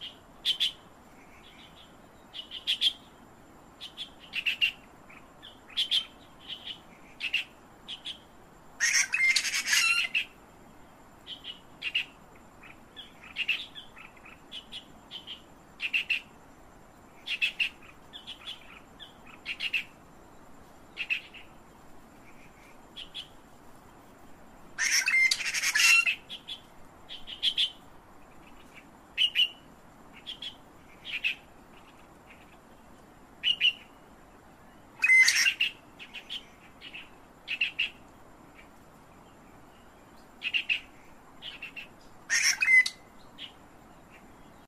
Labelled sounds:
Grey Treepie (Dendrocitta formosae)
- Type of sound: call